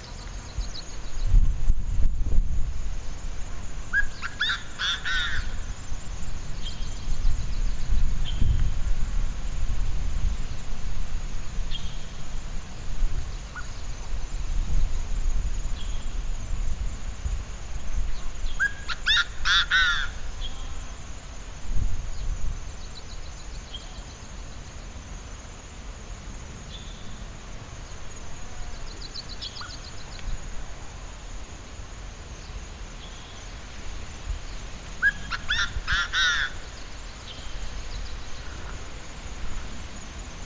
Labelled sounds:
Chinese Francolin (Francolinus pintadeanus)
- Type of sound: song